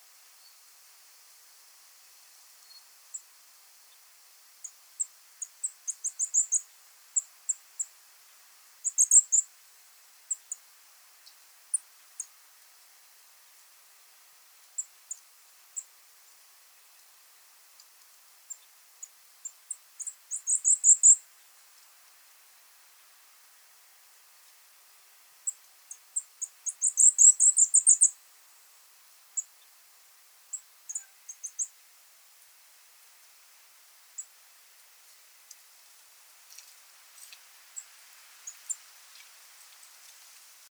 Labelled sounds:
Goldcrest (Regulus regulus)
- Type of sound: call